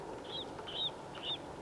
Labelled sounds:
Water Rail (Rallus aquaticus)
- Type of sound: nocturnal flight call
- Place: Viby, Aarhus Municipality, Central Denmark Region, Denmark
- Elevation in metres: 50
- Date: 2024-03-15 02:00